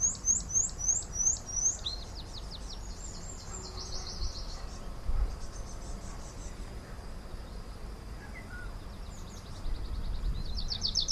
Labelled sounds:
Tree Pipit (Anthus trivialis)
- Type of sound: song